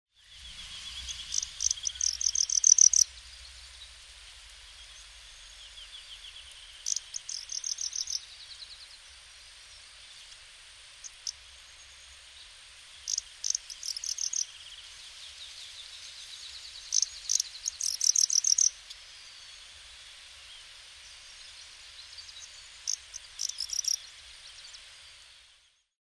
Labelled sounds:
Ward's Flycatcher (Pseudobias wardi)
- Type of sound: call
- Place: Ranomafana National Park, Fianarantsoa, Madagascar
- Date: 2012-10-20 17:00